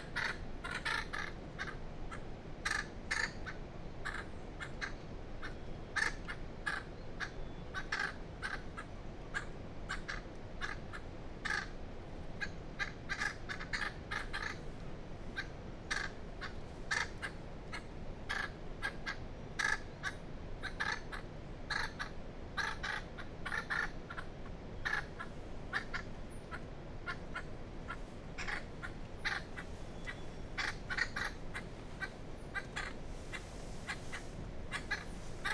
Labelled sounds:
Blue-banded Toucanet (Aulacorhynchus coeruleicinctis)
- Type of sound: call